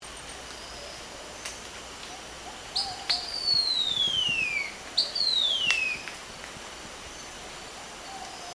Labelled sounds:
Flame-crested Manakin (Heterocercus linteatus)
- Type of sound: song
- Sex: male
- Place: Cristalino Jungle Lodge, Alta Floresta, Mato Grosso, Brazil
- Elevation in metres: 260
- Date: 2018-09-28 08:00
- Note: In igapo forest, about 30ft away